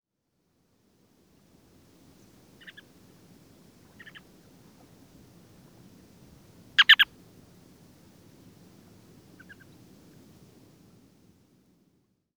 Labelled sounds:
Ruddy Turnstone (Arenaria interpres)
- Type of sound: call, flight call
- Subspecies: interpres
- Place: Jiuduansha Wetland National Nature Reserve, Shanghai, China
- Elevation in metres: 0
- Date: 2023-09-08 12:07